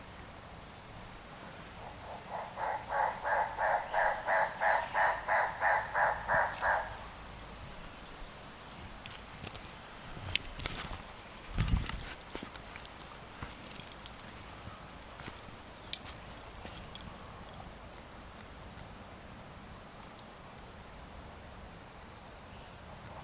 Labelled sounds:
Knysna Turaco (Tauraco corythaix)
- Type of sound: call
- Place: Grootboom forest, Stormsrivier, Eastern Cape, South Africa
- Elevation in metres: 260
- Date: 2018-04-19 09:30